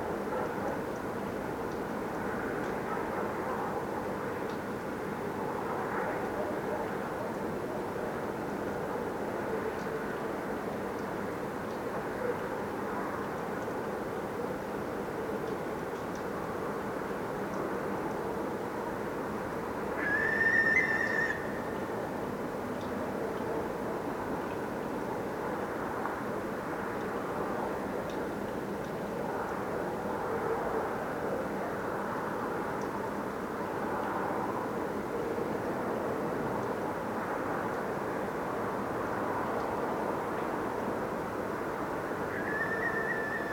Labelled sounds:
Western Barn Owl (Tyto alba)
- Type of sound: nocturnal flight call